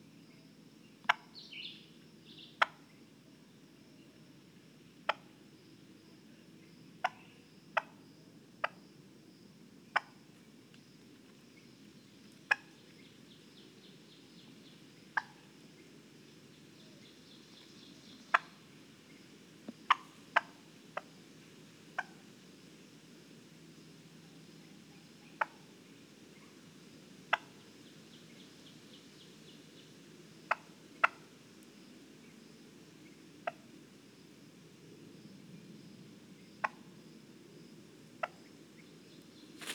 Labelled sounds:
Wild Turkey (Meleagris gallopavo)
- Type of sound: call